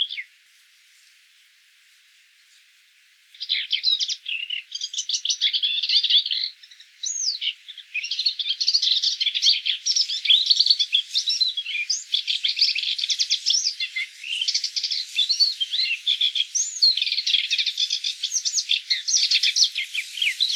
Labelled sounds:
Moustached Warbler (Acrocephalus melanopogon)
- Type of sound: song